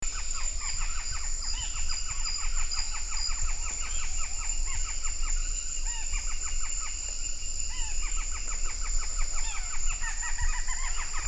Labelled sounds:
Biak Paradise Kingfisher (Tanysiptera riedelii)
- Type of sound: call
- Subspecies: riedelii
- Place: Biak, Indonesia
- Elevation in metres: 60
- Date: 2018-07-01